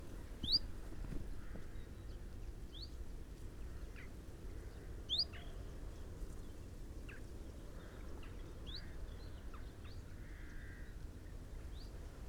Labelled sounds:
Common Chiffchaff (Phylloscopus collybita)
- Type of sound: call
- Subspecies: collybita
- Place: Ryedale District, (near Helperthorpe), North Yorkshire, England, United Kingdom
- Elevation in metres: 80
- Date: 2019-10-09 08:22